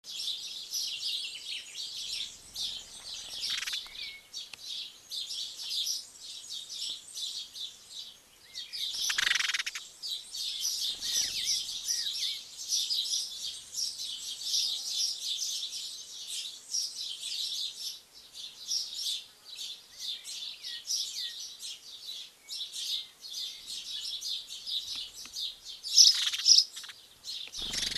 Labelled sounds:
House Sparrow (Passer domesticus)
- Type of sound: alarm call, begging call, call, flight call
- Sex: female, male
- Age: juvenile
- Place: cerca del pantano de la minilla, sevilla, andalucía, Spain
- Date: 2016-06-02
- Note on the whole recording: Parte 8 de 31. Una jornada en una colonia de cría de gorrión común ubicada en el puente que cruza un pequeño arroyo en el campo cerca de una explotación de ganado vacuno. Junto a los gorriones se oyen en segundo plano las especies forestales que comparten este hábitat y también el macho residente de ruiseñor común que vive en la orilla del este arroyo. De vez en cuándo algún depredador hace que todas las aves de la zona prorrumpan en llamadas de alarma. Algún mugido esporádico denota la cercanía de las vacas de esta explotación